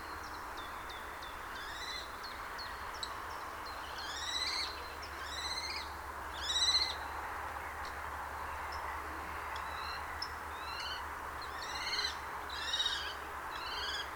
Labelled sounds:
Common Kestrel (Falco tinnunculus)
- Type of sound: call